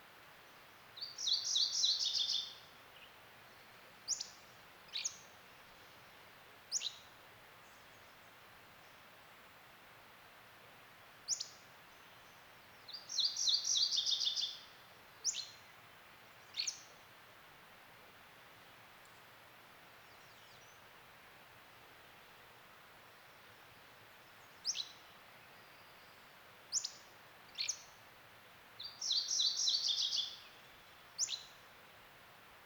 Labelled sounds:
MacGillivray's Warbler (Geothlypis tolmiei)
- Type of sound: song
- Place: Domano Park, Canada
- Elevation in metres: 600
- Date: 2022-06-12 06:00